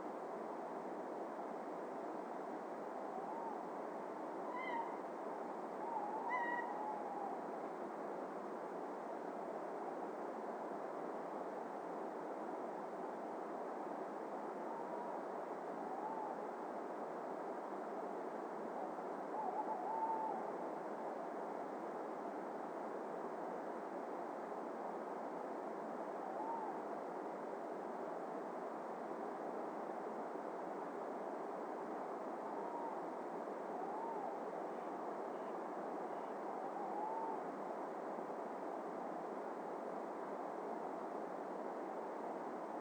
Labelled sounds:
Tawny Owl (Strix aluco)
- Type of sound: call